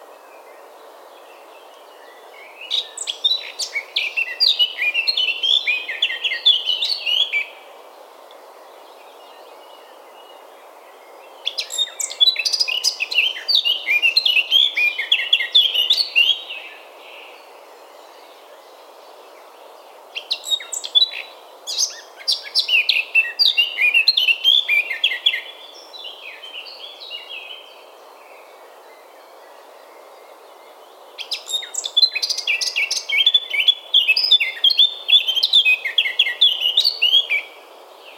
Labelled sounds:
Eurasian Blackcap (Sylvia atricapilla)
- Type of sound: song